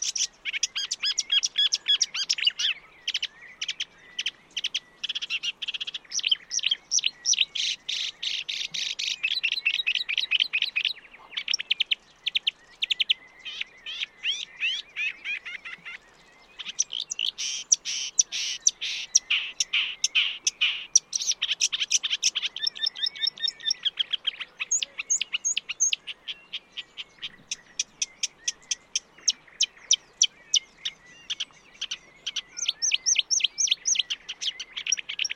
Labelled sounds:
Marsh Warbler (Acrocephalus palustris)
- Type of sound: song